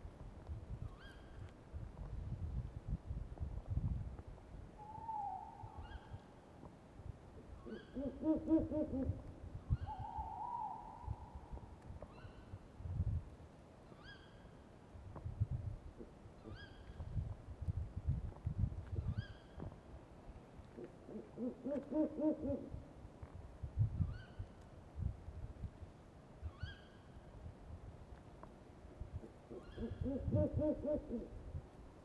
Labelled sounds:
Ural Owl (Strix uralensis)